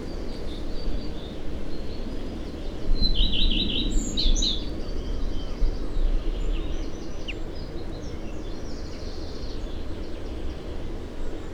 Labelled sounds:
Common Redstart (Phoenicurus phoenicurus)
- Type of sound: song